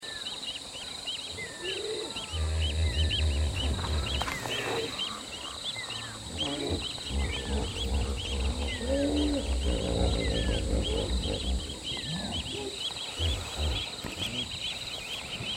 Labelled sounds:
Pearl-spotted Owlet (Glaucidium perlatum)
- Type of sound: call
- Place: Luangwa, Lusaka Province, Zambia
- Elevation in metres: 380
- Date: 2019-05-11 20:30
- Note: Unidentified insect calling in background